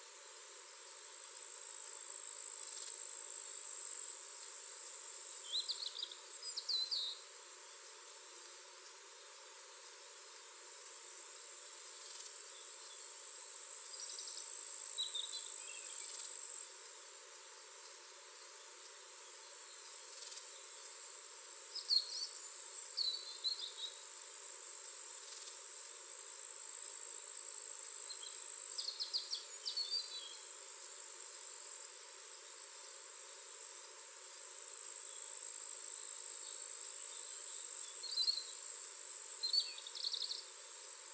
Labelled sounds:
European Robin (Erithacus rubecula)
- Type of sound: song